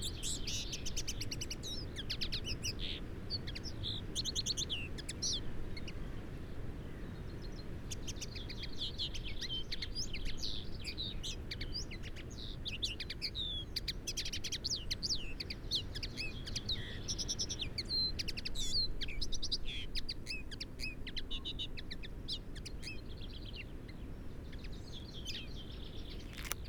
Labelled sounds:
Common Linnet (Linaria cannabina)
- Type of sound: song